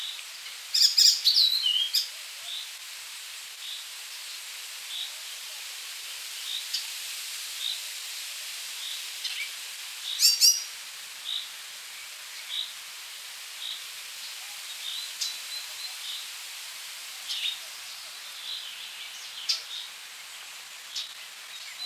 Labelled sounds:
Icterine Warbler (Hippolais icterina)
- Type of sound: song
- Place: Kretingos miesto seniūnija (near Kretinga), Kretinga district municipality, Klaipėda County, Lithuania
- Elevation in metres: 30
- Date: 2014-06-03 14:00
- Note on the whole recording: Not sure ID of this species, initially thought of a Sylvia, but think that possibly is an Hippolais, need confirmation from curator in Xeno-canto. Open area with a lagoon nearby and singing in some scattered trees. Identity confirmed by Piotr Szczypinski as H. icterina